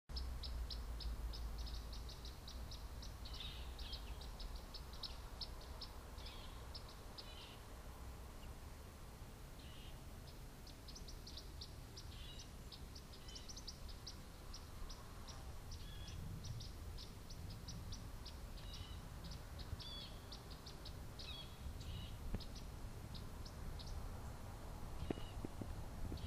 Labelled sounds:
Western Rock Nuthatch (Sitta neumayer)
- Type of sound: alarm call
- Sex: female, male
- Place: Stinica, Jablanac, Croatia
- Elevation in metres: 280
- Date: 2016-10-31 12:00